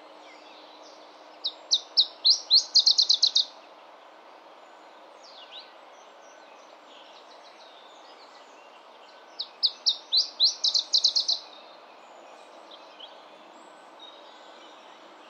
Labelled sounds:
Iberian Chiffchaff (Phylloscopus ibericus)
- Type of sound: song